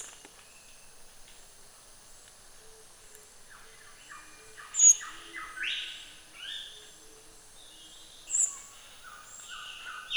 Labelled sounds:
Banggai Jungle Flycatcher (Cyornis pelingensis)
- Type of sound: call